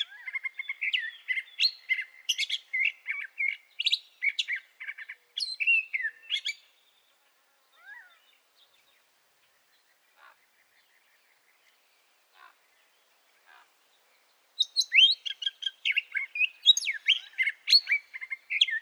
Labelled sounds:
Curve-billed Thrasher (Toxostoma curvirostre)
- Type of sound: song